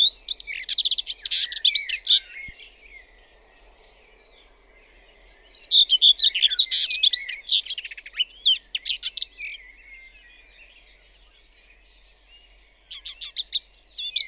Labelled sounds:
Common Whitethroat (Curruca communis)